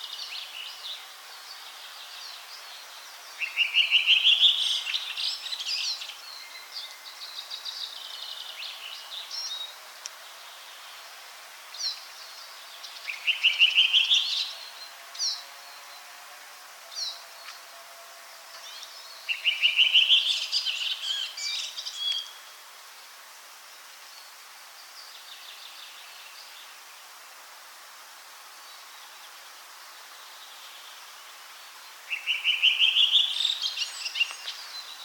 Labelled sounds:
Redwing (Turdus iliacus)
- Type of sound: song